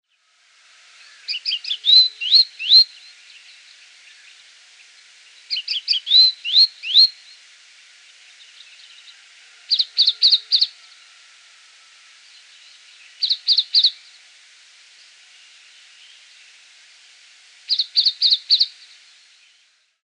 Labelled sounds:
Masked Gnatcatcher (Polioptila dumicola)
- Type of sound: song
- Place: Acambuco, Tartagal, Salta, Argentina
- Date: 2005-05-10